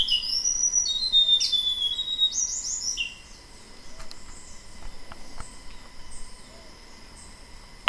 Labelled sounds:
White-browed Shortwing (Brachypteryx montana)
- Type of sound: song
- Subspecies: unknown
- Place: Lake Holon South Cotabato Mindanao, Philippines
- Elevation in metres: 1320
- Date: 2018-05-14 12:30